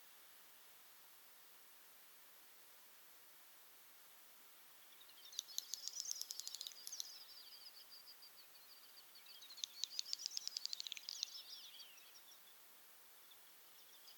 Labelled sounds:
Great Snipe (Gallinago media)
- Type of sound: song